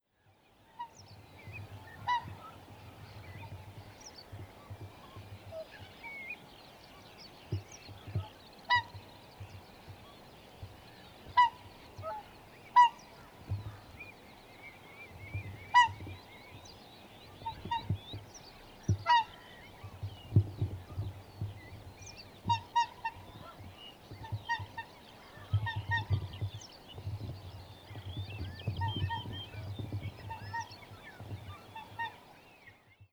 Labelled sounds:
Whooper Swan (Cygnus cygnus)
- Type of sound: flight call
- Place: Haeska, Haapsalu City, Lääne maakond, Estonia
- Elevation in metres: 0
- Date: 2021-06-03 06:30